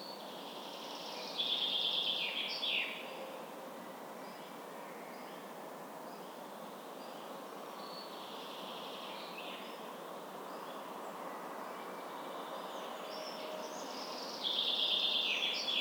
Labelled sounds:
Common Chaffinch (Fringilla coelebs)